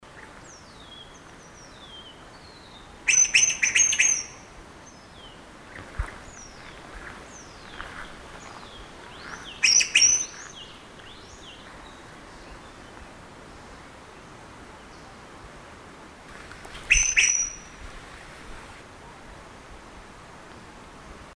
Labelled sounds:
New Caledonian Cuckooshrike (Edolisoma anale)
- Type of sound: call
- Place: Bois Du Sud, Yaté, Province Sud, New Caledonia, France
- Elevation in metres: 160
- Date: 2015-09-01 15:00